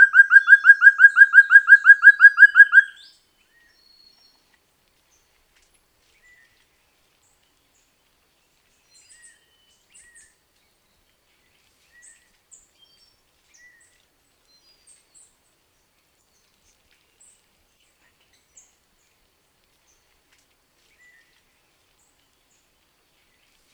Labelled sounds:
Barred Antthrush (Chamaeza mollissima)
- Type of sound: song